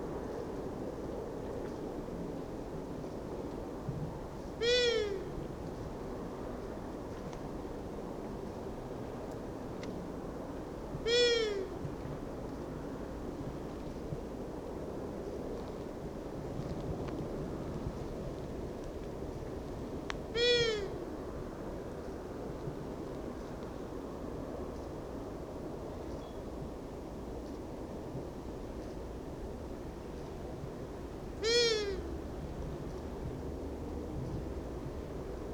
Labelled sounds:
Long-eared Owl (Asio otus)
- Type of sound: song